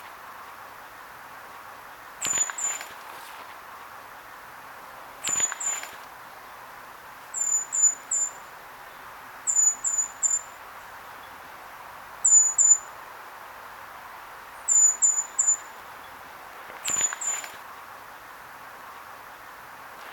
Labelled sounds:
Brown Creeper (Certhia americana)
- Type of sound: call
- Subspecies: occidentalis
- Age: adult
- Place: Vancouver Island (near Victoria), Capital, British Columbia, Canada
- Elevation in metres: 10
- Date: 2021-09-14 17:30
- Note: Calls from single individual climbing up a nearby birch tree